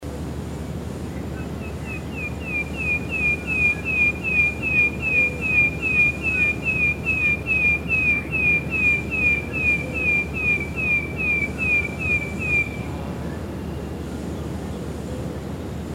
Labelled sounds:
Grey-capped Cicadabird (Edolisoma remotum)
- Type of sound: completes song, pb
- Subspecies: saturatius
- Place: 2 km N Gizo, Ghizo, Western Province, Solomon Islands
- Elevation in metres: 43
- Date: 2006-12-18 12:35
- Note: Same bird as previous recording. Tape ref. A 165-167